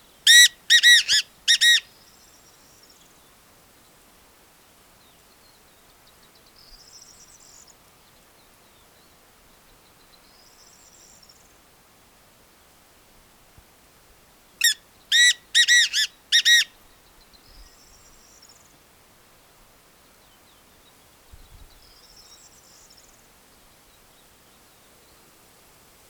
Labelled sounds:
Black Francolin (Francolinus francolinus)
- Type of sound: song